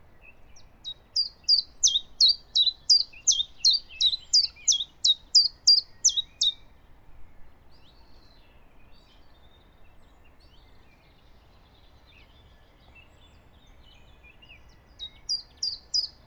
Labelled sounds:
Common Chiffchaff (Phylloscopus collybita)
- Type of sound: song
- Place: Berlin, Berlin, Germany
- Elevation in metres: 40
- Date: 2017-04-08 07:20